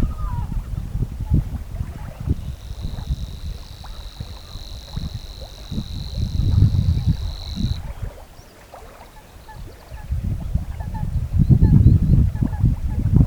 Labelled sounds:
Savi's Warbler (Locustella luscinioides)
- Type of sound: song